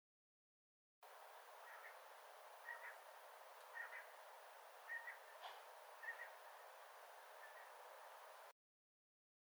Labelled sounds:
Common Quail (Coturnix coturnix)
- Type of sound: nocturnal flight call
- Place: Poznań, Poznań, Wielkopolskie, Poland
- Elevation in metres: 80
- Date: 2020-05-30 02:00
- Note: What night migrant could that be?